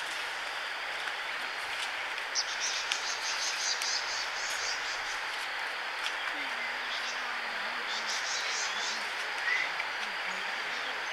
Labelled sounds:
Blue Bird-of-paradise (Paradisaea rudolphi)
- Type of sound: song